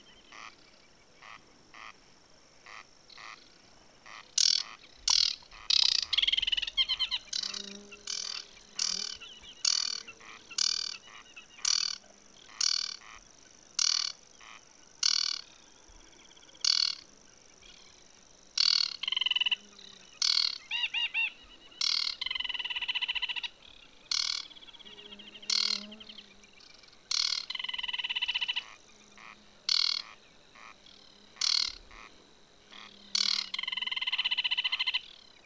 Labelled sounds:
Aquatic Warbler (Acrocephalus paludicola)
- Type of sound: song